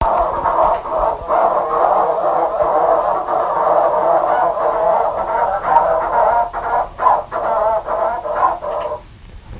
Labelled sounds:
Antarctic Prion (Pachyptila desolata)
- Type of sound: song
- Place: Cochon, France
- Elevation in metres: 8
- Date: 2020-01-23 11:00
- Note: No filters used. Calling from underneath a cabin (presence of burrows). Probably incubating adults calling midday while on nest